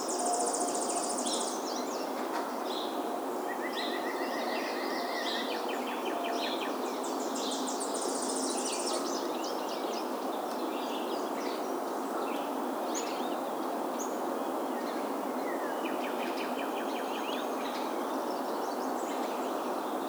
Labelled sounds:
Blackpoll Warbler (Setophaga striata)